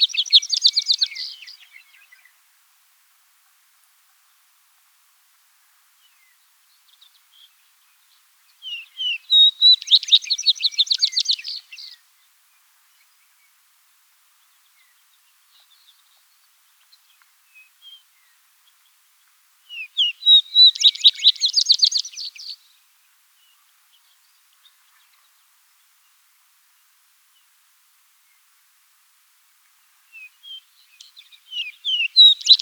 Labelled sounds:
Vesper Sparrow (Pooecetes gramineus)
- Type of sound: song